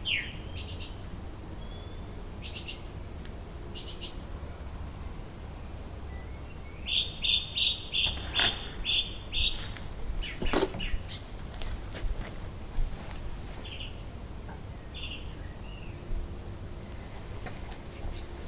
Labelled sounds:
Song Thrush (Turdus philomelos)
- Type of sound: song